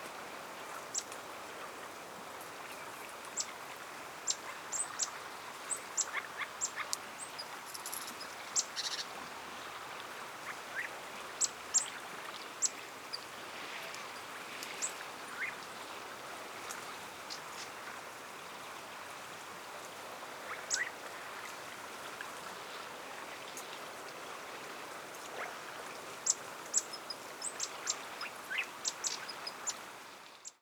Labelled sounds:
Great Tit (Parus major)
- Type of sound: call